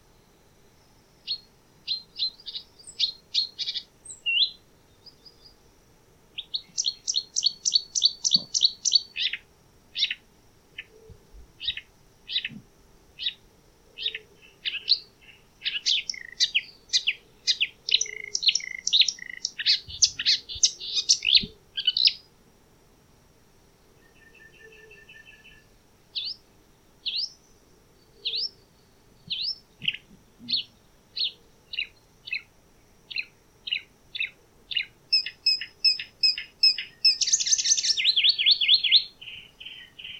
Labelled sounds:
Marsh Warbler (Acrocephalus palustris)
- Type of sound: song